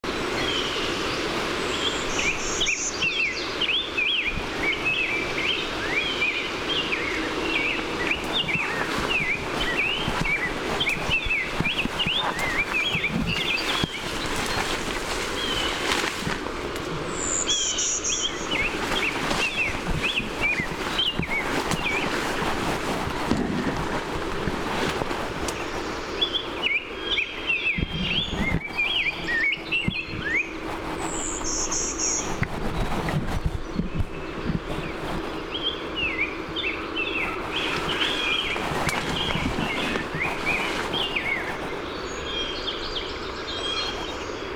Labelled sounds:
Golden-winged Warbler (Vermivora chrysoptera)
- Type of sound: song
- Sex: male
- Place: Rideau Lakes (near Elgin), Leeds and Grenville United Counties, Ontario, Canada
- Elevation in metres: 120
- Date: 2016-06-06 07:00